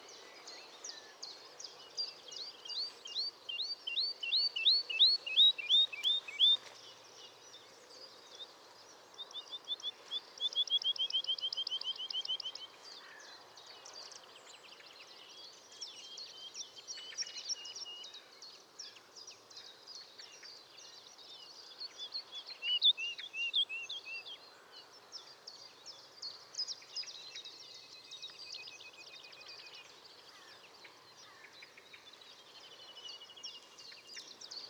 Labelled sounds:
Woodlark (Lullula arborea)
- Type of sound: song
- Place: Moisson, Yvelines, Île-de-France, France
- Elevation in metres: 30
- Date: 2020-03-14 07:30